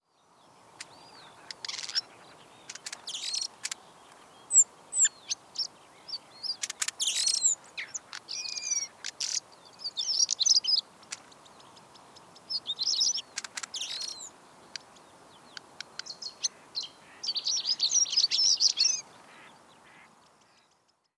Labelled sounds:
European Stonechat (Saxicola rubicola)
- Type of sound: alarm call, call, song
- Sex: male
- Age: adult
- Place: León (near Cembranos), León, Castilla y León, Spain
- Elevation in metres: 800
- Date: 2024-02-17 9:30
- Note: The same bird of the XC875388 file. Monitoring the behaviour for around 50 minutes of two adult males in a territorial dispute (only a few segments of the total recording are shared here). Observed another two, in total there were 4 males in a territorial dispute. These two males didn't stop chasing each other during the time observed, using 4 landings to stop and sing. As soon as one began to sing, the other would come and chase the male of the site and start singing, but very briefly and often in imitation of other species. As soon as the first male landed on another landing, the second male would fly off calling "tchek-tchek" (typically of Muscicapidae family) and chase the first male. This behaviour was repeated throughout the 50 minutes, with only one male being observed once with an insect in its beak! A recorder was left on one of the 4 landings used by these individuals, recording for 40 minutes. I only saw one female in the area briefly, so I suppose the dispute was over territory. Throughout the time I was following the two males, in the middle of their songs, in my opinion, imitations of the following species appeared: Mer api, Pic pic, Act hyp, Tri och, But but, Tur mer, Ser ser, Cor mon, Gal cri, Stu uni/vul, Lin can, Par maj, Car car, Pas mon, Mot fla, Fal tin, Cya cae, Ant pra/spi, Lul arb, Phy col y Tur phi